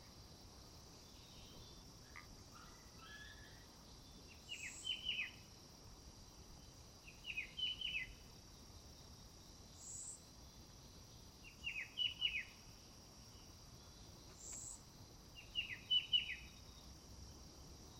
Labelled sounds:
Blyth's Shrike-babbler (Pteruthius aeralatus)